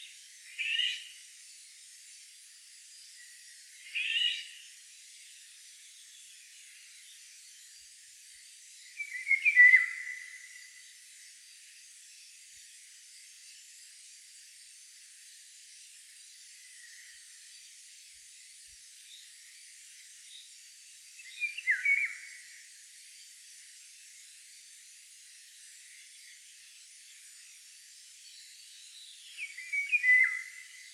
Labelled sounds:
Eurasian Golden Oriole (Oriolus oriolus)
- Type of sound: call, song
- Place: Biosphärenreservat Spreewald (near Neu Zauche), Brandenburg, Germany
- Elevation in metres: 50
- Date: 2013-05-24 11:30